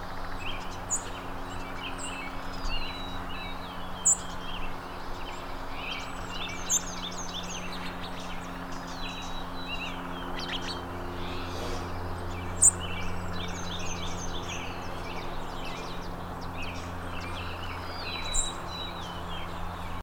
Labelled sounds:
Golden-crowned Sparrow (Zonotrichia atricapilla)